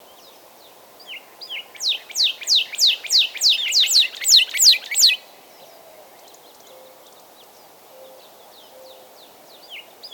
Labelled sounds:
Northern Cardinal (Cardinalis cardinalis)
- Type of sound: duet, song
- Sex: female, male
- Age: adult
- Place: Finisterra, Pima County, Arizona, United States
- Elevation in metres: 950
- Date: 2024-02-13 08:00